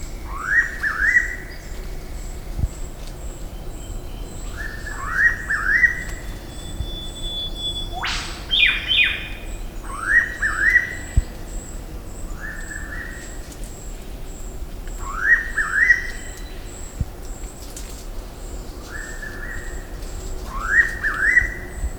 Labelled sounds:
Noisy Pitta (Pitta versicolor)
- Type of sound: song
- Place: Border Ranges National Park (near Gradys Creek), Kyogle Council, New South Wales, Australia
- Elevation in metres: 320
- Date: 2023-11-01 07:30